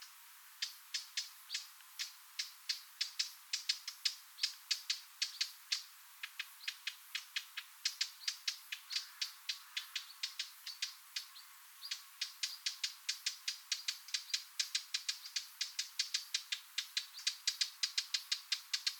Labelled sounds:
Eurasian Blackcap (Sylvia atricapilla)
- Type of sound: alarm call
- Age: adult
- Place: Ger, Pyrénées-Atlantiques, Aquitaine, France
- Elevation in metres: 420
- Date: 2016-08-21 08:00